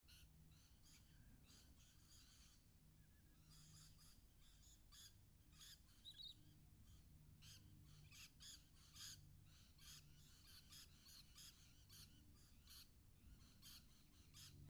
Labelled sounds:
Red-collared Lorikeet (Trichoglossus rubritorquis)
- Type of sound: call
- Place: Millner, Darwin Municipality, Northern Territory, Australia
- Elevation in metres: 10
- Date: 2017-04-08 15:00
- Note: A flock of birds calling while feeding in trees